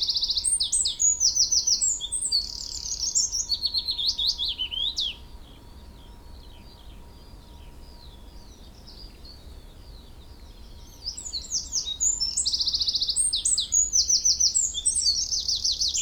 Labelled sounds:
Willow Warbler (Phylloscopus trochilus)
- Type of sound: song